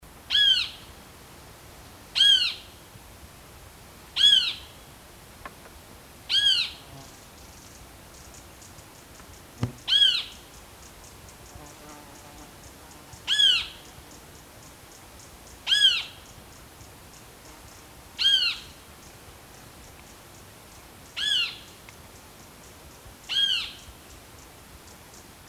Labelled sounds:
Ocellated Tapaculo (Acropternis orthonyx)
- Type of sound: call
- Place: Pichincha: Tandayapa ridge 3 km SSW Tandayapa, Ecuador
- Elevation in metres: 2250
- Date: 2005-10-10 13:00